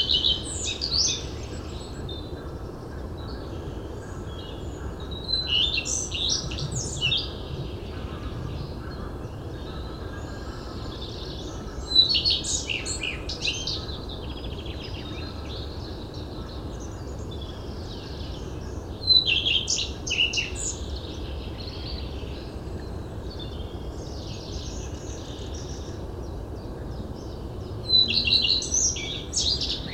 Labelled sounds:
Common Redstart (Phoenicurus phoenicurus)
- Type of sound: song